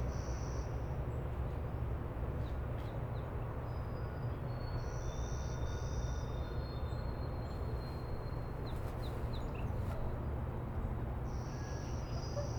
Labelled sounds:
White-throated Sparrow (Zonotrichia albicollis)
- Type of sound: song